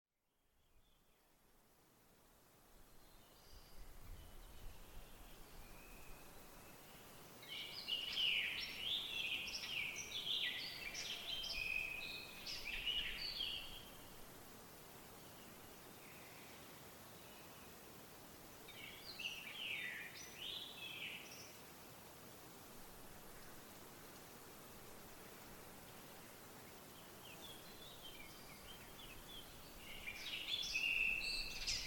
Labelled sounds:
Blue Rock Thrush (Monticola solitarius)
- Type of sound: song
- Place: Fara San Martino, Provincia di Chieti, Abruzzo, Italy
- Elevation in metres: 440
- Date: 2022-08-16 06:00